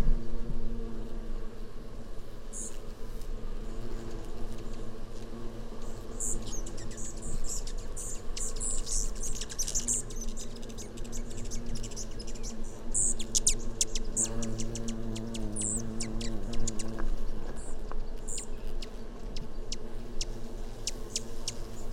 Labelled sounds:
Rufous Hummingbird (Selasphorus rufus)